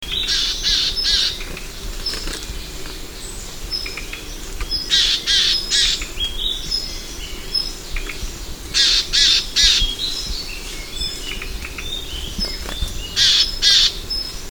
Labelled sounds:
Willow Tit (Poecile montanus)
- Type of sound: call
- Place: Xialongmen National Forest Reserve, Beijing, China